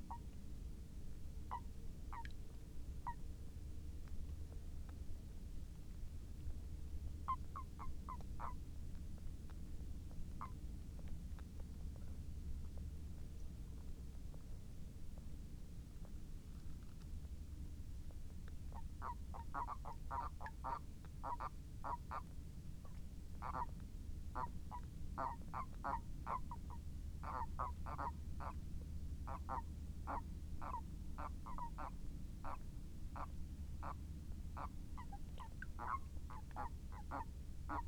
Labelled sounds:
Common Toad (Bufo bufo)
- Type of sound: advertisement call